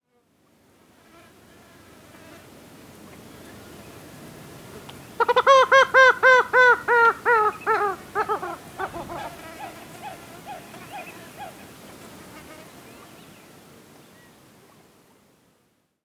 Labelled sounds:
Red-fronted Coot (Fulica rufifrons)
- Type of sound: call
- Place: Laguna Batuco, Región Metropolitana, Chile
- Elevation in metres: 480
- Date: 2022-01-12 12:01